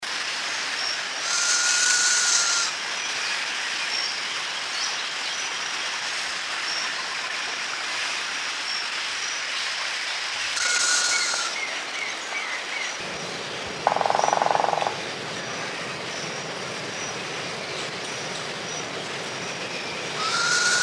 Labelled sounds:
Yellow-throated Woodpecker (Piculus flavigula)
- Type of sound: call, drumming
- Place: Igarapé São José, Parque Nacional da Amazônia, Itaituba, Pará, Brazil
- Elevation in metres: 45
- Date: 2012-08-05 7:48
- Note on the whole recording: DCB 661-4